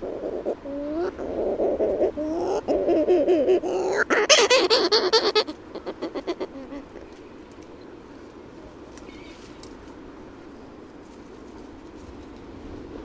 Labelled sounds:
Short-tailed Shearwater (Ardenna tenuirostris)
- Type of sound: call